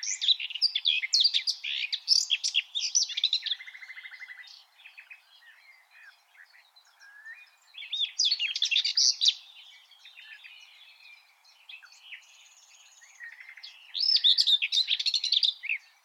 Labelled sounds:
Common Whitethroat (Curruca communis)
- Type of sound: song